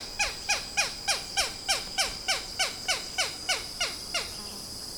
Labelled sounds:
Bicolored Hawk (Accipiter bicolor)
- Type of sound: song
- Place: Cainguás, Misiones Province, Argentina
- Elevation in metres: 200
- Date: 2014-11-08 08:00